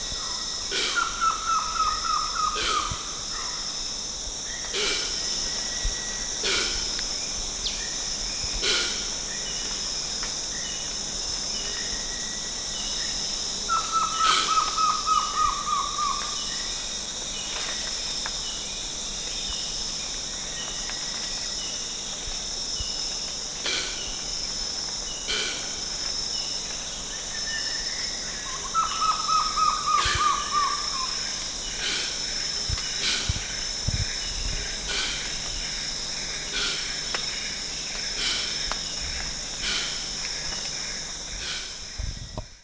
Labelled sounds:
Bornean Ground Cuckoo (Carpococcyx radiceus)